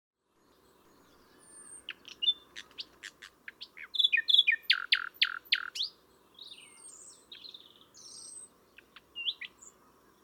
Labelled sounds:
Common Nightingale (Luscinia megarhynchos)
- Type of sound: song
- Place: Mechels Broek, Mechelen, Antwerpen, Belgium
- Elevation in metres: 0
- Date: 2020-04-23 07:00